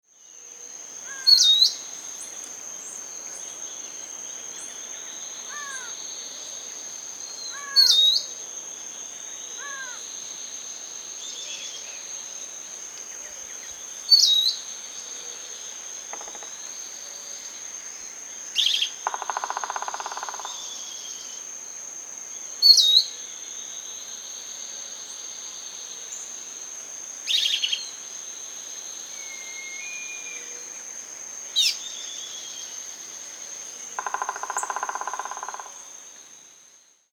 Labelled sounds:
Violaceous Euphonia (Euphonia violacea)
- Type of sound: call, imitation
- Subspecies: violacea
- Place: Ouanary aircraft and digue, French Guiana
- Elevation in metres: 2
- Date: 2010-03-11
- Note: a bird imitating Myiopagis gaimardii